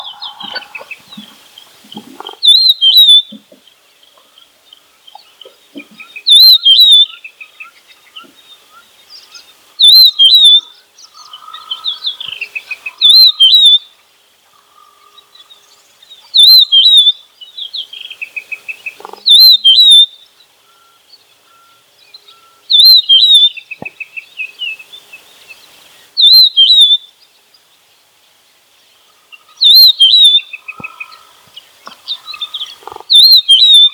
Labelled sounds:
Rufous-naped Lark (Mirafra africana)
- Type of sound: song
- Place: Klerksdorp, Southern DC, North West, South Africa
- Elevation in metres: 1400
- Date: 2019-01-06 06:00
- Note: Calling from top of broken windmill